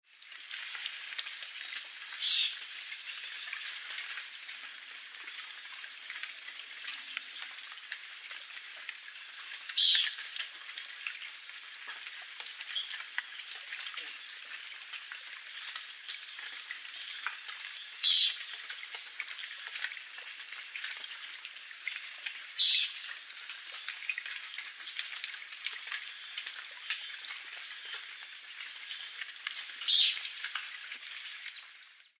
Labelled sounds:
Esmeraldas Antbird (Sipia nigricauda)
- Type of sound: alarm call
- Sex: female
- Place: Reserva Las Tangaras, Mindo, Pichincha, Ecuador
- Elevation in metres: 1400
- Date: 2013-12-14 17:45